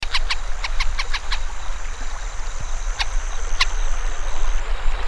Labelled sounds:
Madagascar Snipe (Gallinago macrodactyla)
- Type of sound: flight call
- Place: Bemanevika, Bealanana District, Mahajanga Province, Madagascar
- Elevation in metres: 1600
- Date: 2020-12-04 17:45